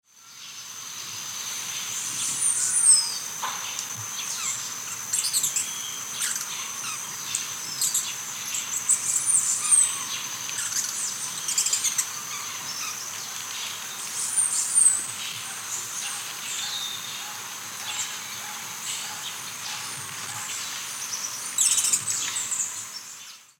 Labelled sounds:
Humboldt's Sapphire (Chrysuronia humboldtii)
- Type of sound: song
- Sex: male
- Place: Esmeraldas: La Pampa near Cayapas-Mataje Ecological Reserve, Ecuador
- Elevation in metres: 5
- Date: 1999-12-16